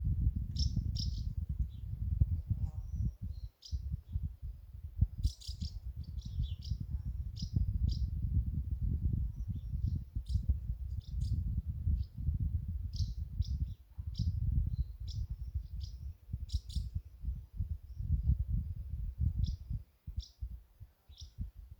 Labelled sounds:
Common House Martin (Delichon urbicum)
- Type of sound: call, flight call
- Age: juvenile
- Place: San Giovanni in Fiore, Province of Cosenza, Calabria, Italy
- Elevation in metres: 1200
- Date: 2022-09-07 18:45